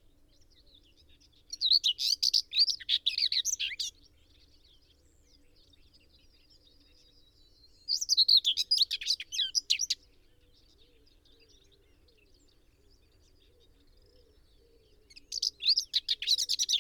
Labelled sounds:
Common Whitethroat (Curruca communis)
- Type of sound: song